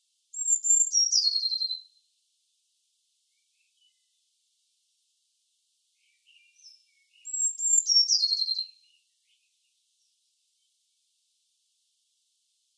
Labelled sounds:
Eurasian Blue Tit (Cyanistes caeruleus)
- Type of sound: song